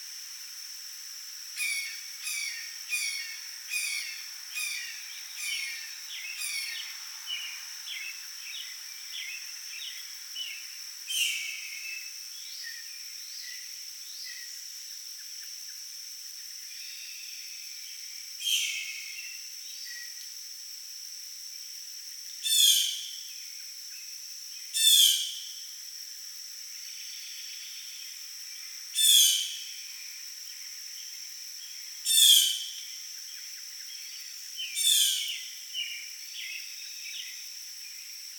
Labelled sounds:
Red-shouldered Hawk (Buteo lineatus)
- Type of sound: call
- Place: Hendrix Habitat - Fairview, Williamson County, Tennessee, United States
- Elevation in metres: 260
- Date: 2020-07-06 07:30